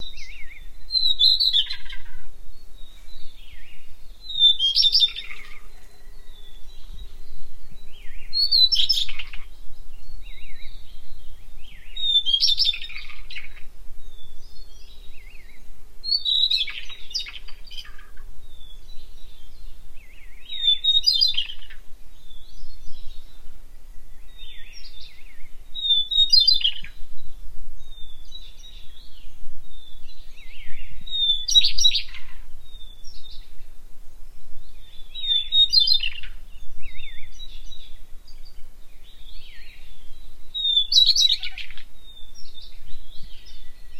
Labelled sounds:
Taiwan Shortwing (Brachypteryx goodfellowi)
- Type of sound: song
- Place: Taiwan, Nantou County, Taiwan Province
- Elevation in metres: 2700
- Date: 2019-07-16 06:30